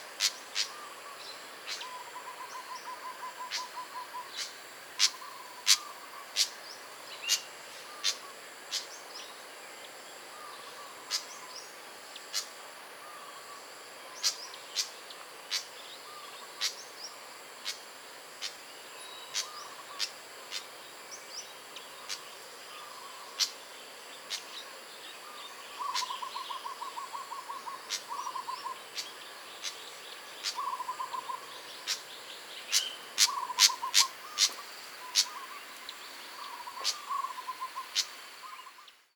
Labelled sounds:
Malaysian Pied Fantail (Rhipidura javanica)